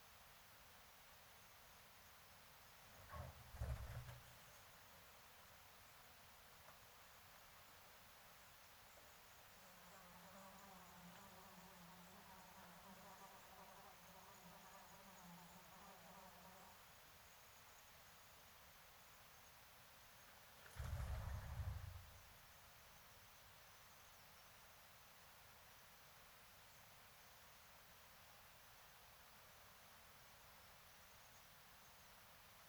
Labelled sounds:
White-rumped Swift (Apus caffer)
- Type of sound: begging call